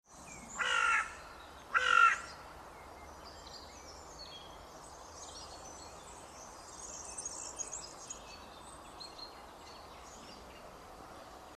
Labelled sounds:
Carrion Crow (Corvus corone)
- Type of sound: call
- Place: Margem do Rio Minho, Vila Nova de Cerveira, Viana do Castelo, Portugal
- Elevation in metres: 0
- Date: 2019-04-13 12:22